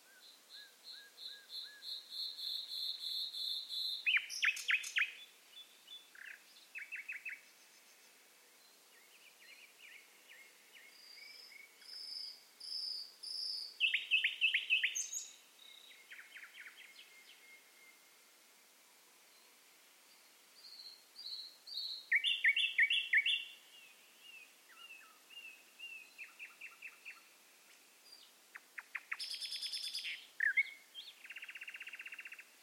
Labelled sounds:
Common Nightingale (Luscinia megarhynchos)
- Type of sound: song